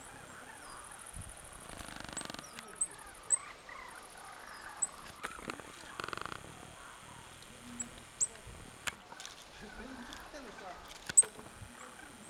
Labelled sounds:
Coal Tit (Periparus ater)
- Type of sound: call